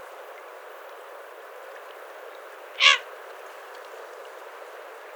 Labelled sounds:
Slender-billed Gull (Chroicocephalus genei)
- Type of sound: call
- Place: Orbetello, Provincia di Grosseto, Toscana, Italy
- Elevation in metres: 0
- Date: 2017-03-01 07:00